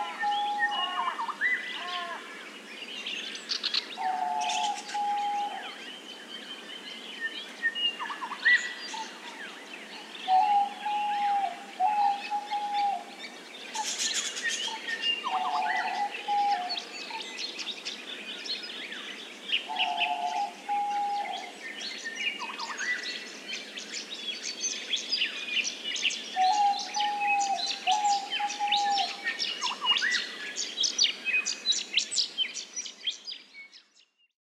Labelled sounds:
Diamond Dove (Geopelia cuneata)
- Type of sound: song